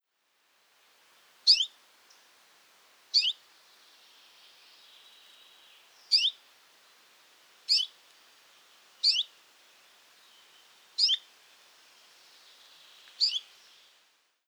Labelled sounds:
Common Chiffchaff (Phylloscopus collybita)
- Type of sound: alarm call, call
- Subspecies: abietinus
- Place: Aegviidu, Anija Parish, Harju maakond, Estonia
- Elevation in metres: 90
- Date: 2021-06-26 09:00